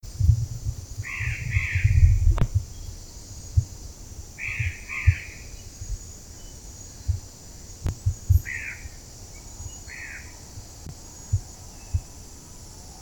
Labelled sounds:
Small Crow (Corvus samarensis)
- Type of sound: call
- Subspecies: samarensis
- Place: Paranas, Samar, Eastern Visayas, Philippines
- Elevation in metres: 140
- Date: 2016-08-05 08:30
- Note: Pair of birds Some noise reduction applied